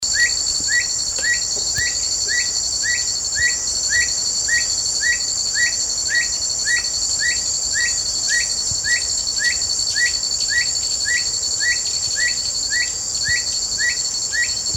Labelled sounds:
Black Bushbird (Neoctantes niger)
- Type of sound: song
- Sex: male
- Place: Pastaza: Canelos, Ecuador
- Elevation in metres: 500
- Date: 1996-09-20